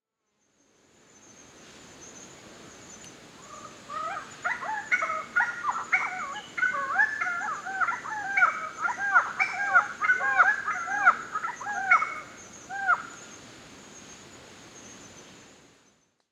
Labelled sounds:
Hornbill Friarbird (Philemon yorki)
- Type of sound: song
- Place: Twin Bridges (near Rossville), Cook Shire, Queensland, Australia
- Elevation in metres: 200
- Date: 2018-09-05 18:00